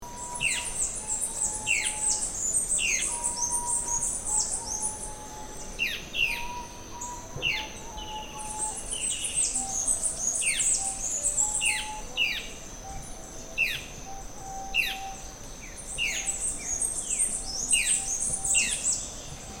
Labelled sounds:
Parker's Antbird (Cercomacroides parkeri)
- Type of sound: call
- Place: Jardin Botanico, Universidad Tecnologica de Pereira, Risaralda., Colombia
- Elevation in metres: 1500
- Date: 2018-09-05 09:30